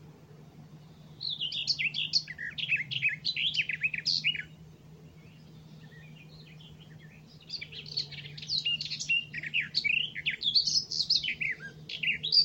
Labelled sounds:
Garden Warbler (Sylvia borin)
- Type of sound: song